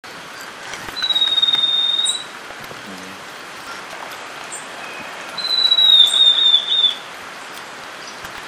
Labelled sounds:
Chestnut-crowned Becard (Pachyramphus castaneus)
- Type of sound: song
- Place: PE Intervales, Ribeirao Grande, São Paulo, Brazil
- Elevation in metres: 950
- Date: 2018-09-13 9:18